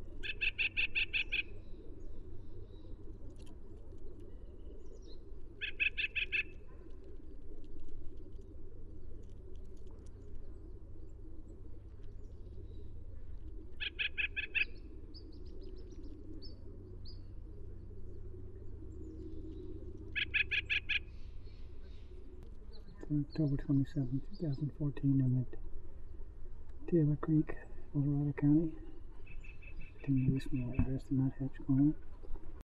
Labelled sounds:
White-breasted Nuthatch (Sitta carolinensis)
- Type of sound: call